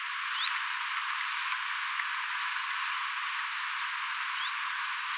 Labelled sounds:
Common Rosefinch (Carpodacus erythrinus)
- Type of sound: call
- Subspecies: grebnitskii
- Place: Baikal Ringing Station, Tankhoy, Irkutsk, Russian Federation
- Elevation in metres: 440
- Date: 2018-05-18 08:23